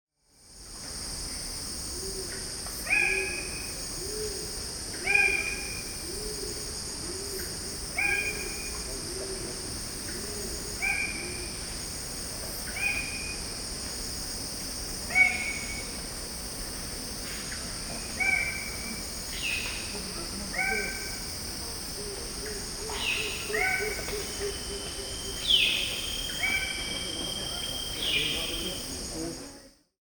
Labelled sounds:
Red Bird-of-paradise (Paradisaea rubra)
- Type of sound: call
- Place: near Marandan Weser, Batanta, Indonesia
- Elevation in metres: 30
- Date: 2019-08-26 15:30